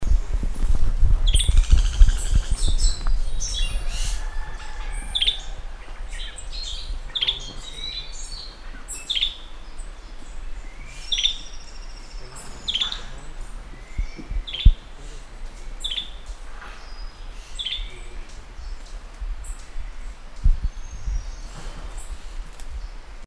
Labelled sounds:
Long-tailed Silky-flycatcher (Ptiliogonys caudatus)
- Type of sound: call
- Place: Cuericí, Cartago, Costa Rica
- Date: 2009-05-21